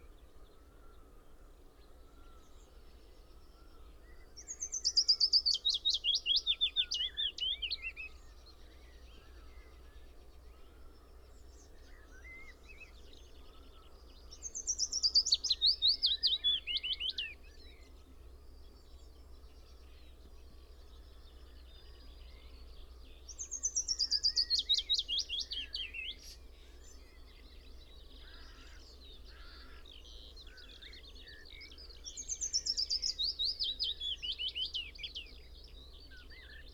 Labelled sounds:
Willow Warbler (Phylloscopus trochilus)
- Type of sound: song